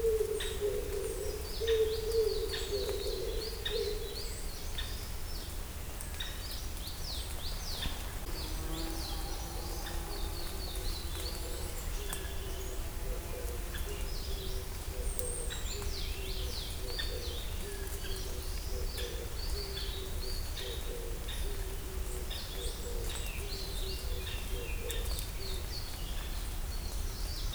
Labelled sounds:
Oriental Turtle Dove (Streptopelia orientalis)
- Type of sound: song